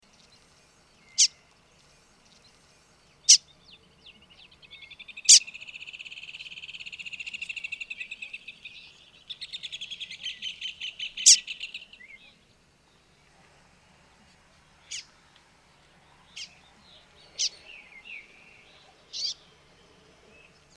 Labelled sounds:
Plumbeous Seedeater (Sporophila plumbea)
- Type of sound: call
- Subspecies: plumbea
- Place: Agua Fria Road, Chapada dos Guimaraes, MT, Brazil
- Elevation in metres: 300
- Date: 2012-10-05 07:00
- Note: natural voclizations; calls from the male of a pair of birds perched in short, dry forest along a road